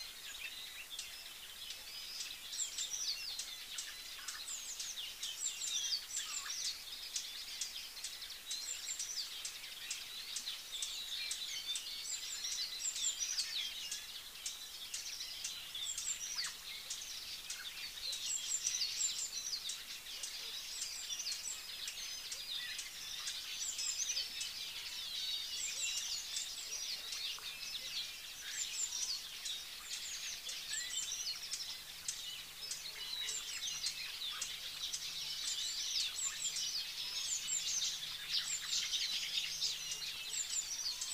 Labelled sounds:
Common Linnet (Linaria cannabina)